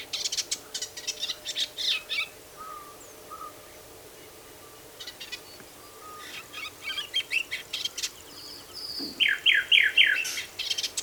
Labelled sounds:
Common Nightingale (Luscinia megarhynchos)
- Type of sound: song